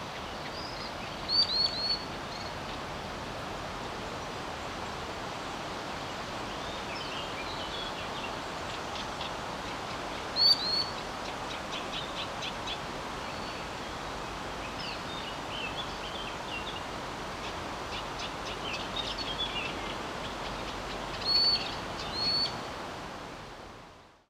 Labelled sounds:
Common Sandpiper (Actitis hypoleucos)